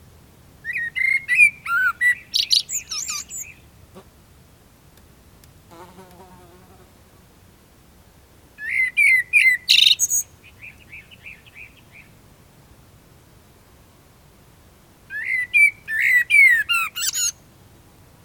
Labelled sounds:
Common Blackbird (Turdus merula)
- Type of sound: song